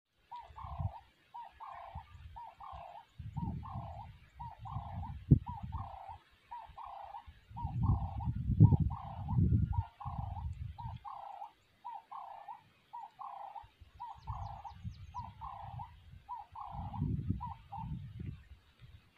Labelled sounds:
Ring-necked Dove (Streptopelia capicola)
- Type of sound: song
- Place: Kuku, Loitokitok, near kuku mix secondary school, Kenya
- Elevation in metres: 1500
- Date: 2020-08-13 15:20
- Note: singing on telephone line